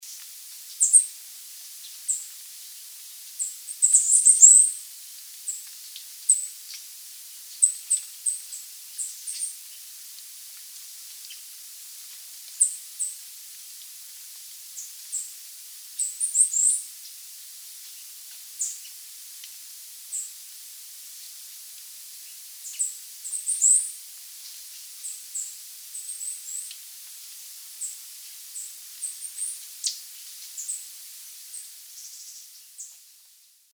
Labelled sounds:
Brown Tanager (Orchesticus abeillei)
- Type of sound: call, song
- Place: Boraceia Biological Station, SP state, Brazil
- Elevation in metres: 825
- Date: 2000-06-02 09:28
- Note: Montane forest. Bird singing 5 m directly above the microphone